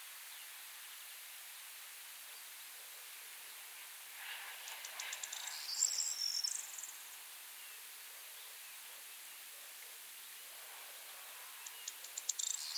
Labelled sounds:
Corn Bunting (Emberiza calandra)
- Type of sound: song